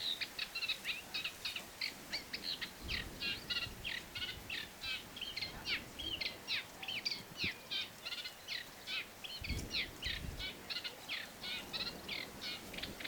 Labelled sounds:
Eurasian Reed Warbler (Acrocephalus scirpaceus)
- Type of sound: song